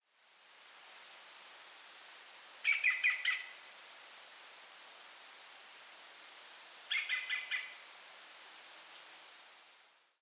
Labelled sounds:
European Green Woodpecker (Picus viridis)
- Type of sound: call
- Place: Genova, Città Metropolitana di Genova, Liguria, Italy
- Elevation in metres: 440
- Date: 2020-12-07 16:50